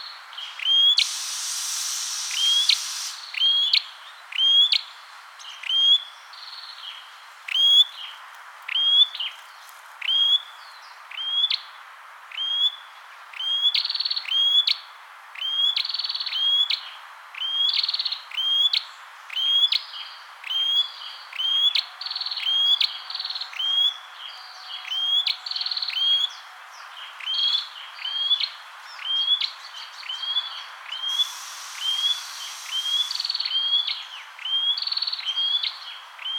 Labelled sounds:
Ashy Tailorbird (Orthotomus ruficeps)
- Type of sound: song